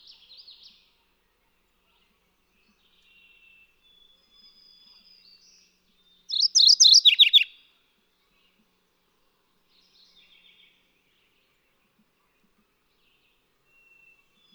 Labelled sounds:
Mourning Warbler (Geothlypis philadelphia)
- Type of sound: song